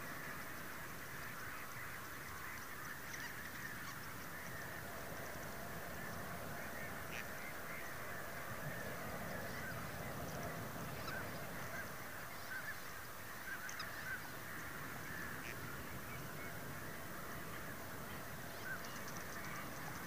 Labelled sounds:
Northern Pintail (Anas acuta)
- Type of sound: call, nocturnal flight call
- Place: Coddstown, Wexford, County Wexford, Ireland
- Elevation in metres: 0
- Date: 2022-04-17 03:00